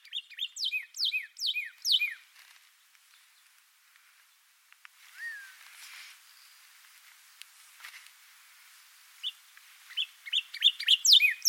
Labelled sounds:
Northern Cardinal (Cardinalis cardinalis)
- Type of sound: song